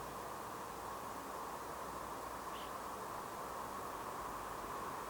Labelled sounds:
Common Starling (Sturnus vulgaris)
- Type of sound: nocturnal flight call
- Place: Chesterton, Cambridge, United Kingdom
- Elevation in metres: 10
- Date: 2020-03-23 22:41
- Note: like XC526228